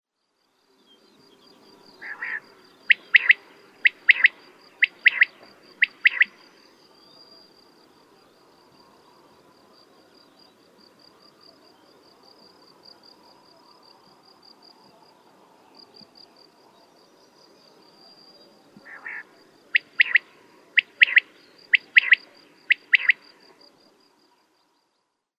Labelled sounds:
Common Quail (Coturnix coturnix)
- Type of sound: song
- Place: Kuchmy, Podlaskie Voivodeship, Poland
- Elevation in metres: 140
- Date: 2015-06-09 11:30
- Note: habitat: wet meadow